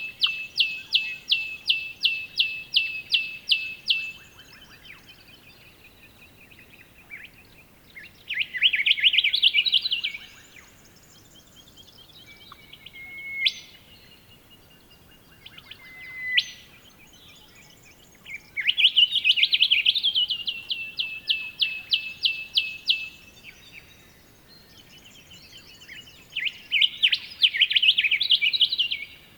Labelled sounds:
Rufous Whistler (Pachycephala rufiventris)
- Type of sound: dawn song